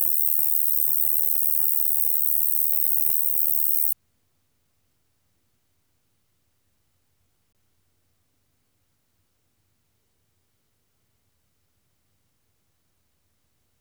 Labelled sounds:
Roesel’s Bush-cricket (Roeseliana roeselii)
- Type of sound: calling song